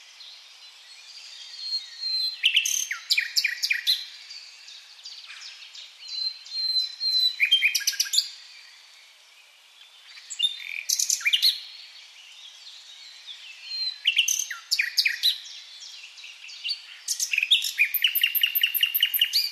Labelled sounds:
Common Nightingale (Luscinia megarhynchos)
- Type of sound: song